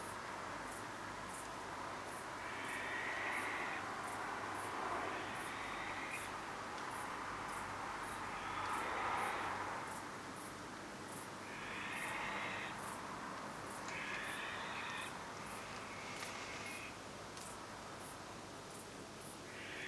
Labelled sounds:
Western Barn Owl (Tyto alba)
- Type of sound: flight call